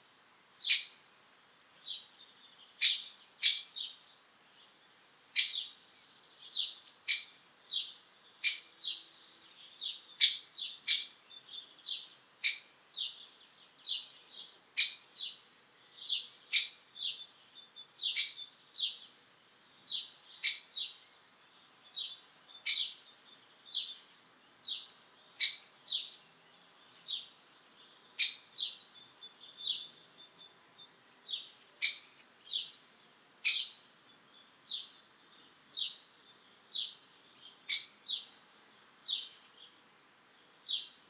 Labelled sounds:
Great Spotted Woodpecker (Dendrocopos major)
- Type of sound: call